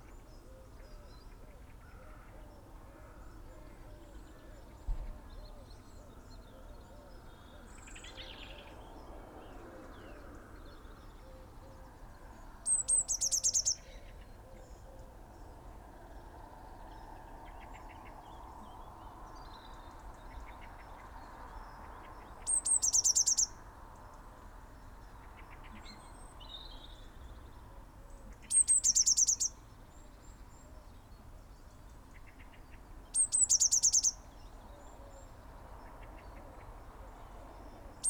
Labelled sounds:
Eurasian Blue Tit (Cyanistes caeruleus)